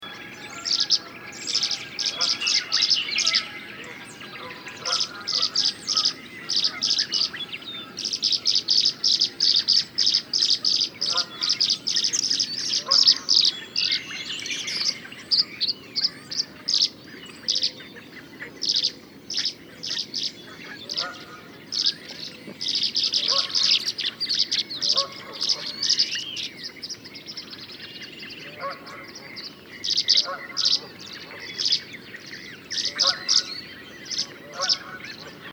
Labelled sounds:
Tree Swallow (Tachycineta bicolor)
- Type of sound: call
- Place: Meiss Rd-middle, Sacramento County, California, United States
- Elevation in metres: 70
- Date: 2020-03-31 08:57